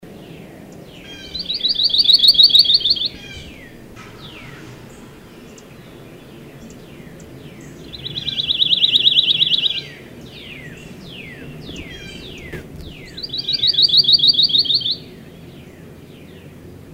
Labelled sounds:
Pine Warbler (Setophaga pinus)
- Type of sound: song
- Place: Fred Howard Park, Tarpon Springs, Pinellas, Florida, United States
- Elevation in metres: 0
- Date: 2013-04-04 07:30
- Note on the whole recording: From a stand of pine just before the causeway